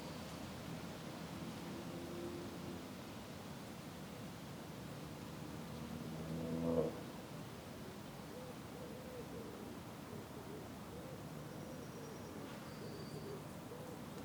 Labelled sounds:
Yellowhammer (Emberiza citrinella)